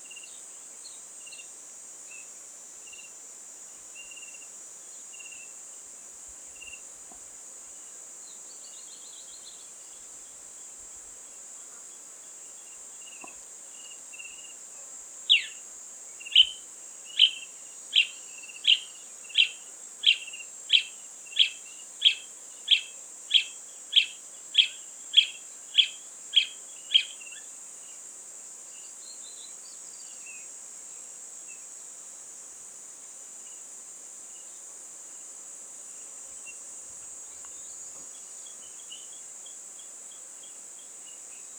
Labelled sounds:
Lesser Honeyguide (Indicator minor)
- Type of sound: call